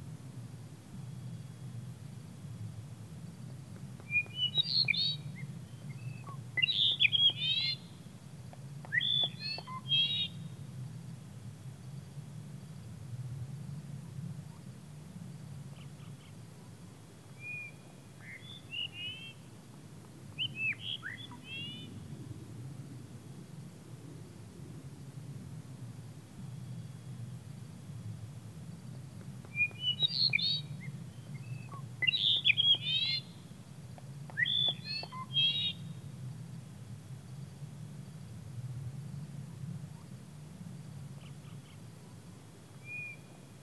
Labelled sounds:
Dupont's Lark (Chersophilus duponti)